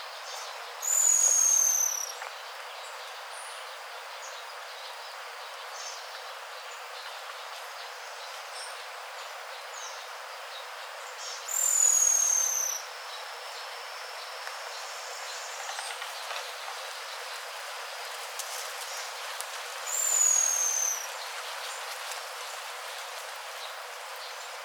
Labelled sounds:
White-whiskered Puffbird (Malacoptila panamensis)